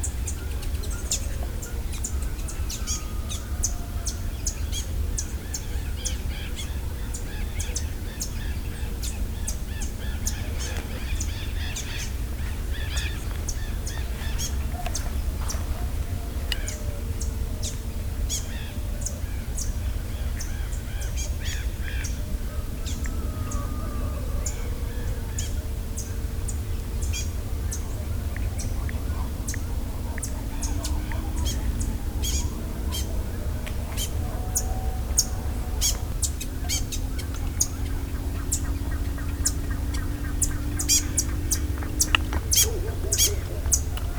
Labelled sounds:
Guira Tanager (Hemithraupis guira)